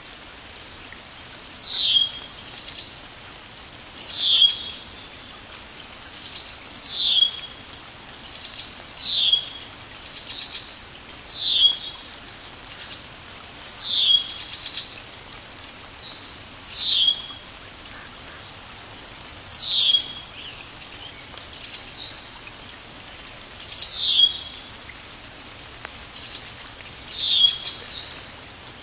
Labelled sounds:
Red-winged Blackbird (Agelaius phoeniceus)
- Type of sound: call